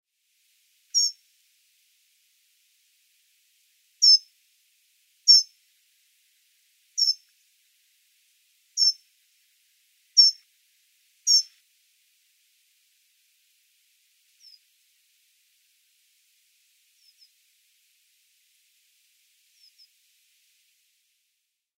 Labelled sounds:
Dunnock (Prunella modularis)
- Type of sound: call
- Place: Buytenpark west, Zoetermeer, ZH, Netherlands
- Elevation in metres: -4
- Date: 2012-08-18 06:35
- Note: Seep call. After 14 sec in the background, also with other call. [BpZw 52.069, 4.450]